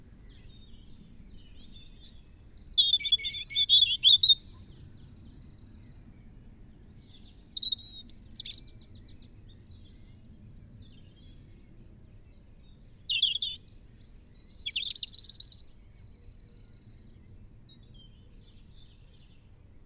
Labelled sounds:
European Robin (Erithacus rubecula)
- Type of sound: song
- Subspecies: melophilus
- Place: Ryedale District, (near Helperthorpe), North Yorkshire, England, United Kingdom
- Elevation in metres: 80
- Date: 2020-04-03 06:00